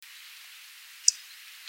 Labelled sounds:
Savannah Sparrow (Passerculus sandwichensis)
- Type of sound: call
- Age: adult
- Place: Willamette Bluff, North Portland, Multnomah County, Oregon, United States
- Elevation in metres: 50
- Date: 2019-04-15 12:24